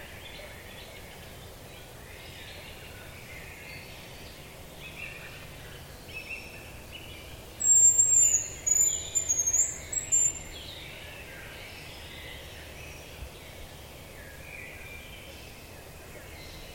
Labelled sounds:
Hazel Grouse (Tetrastes bonasia)
- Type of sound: song